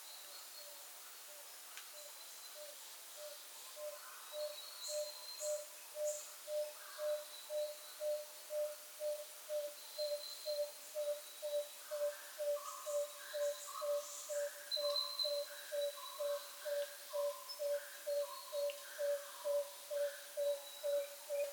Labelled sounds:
Tawny-bellied Screech Owl (Megascops watsonii)
- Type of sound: song